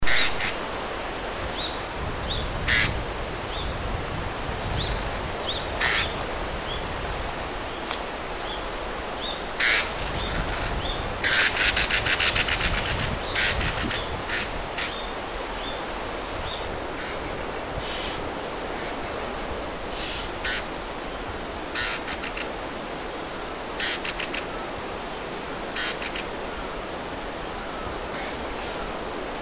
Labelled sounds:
Chestnut-bellied Rock Thrush (Monticola rufiventris)
- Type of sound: call
- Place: Rhododendron forest, Vinyak, Uttarakhand, India
- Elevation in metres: 2700
- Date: 2011-03-03
- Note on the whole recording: Seemed alarmed maybe by us, three birds two females, I saw the female do this call first then found a male